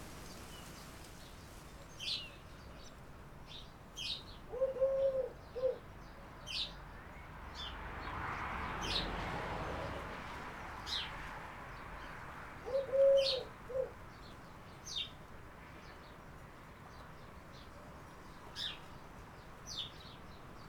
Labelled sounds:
Eurasian Collared Dove (Streptopelia decaocto)
- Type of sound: call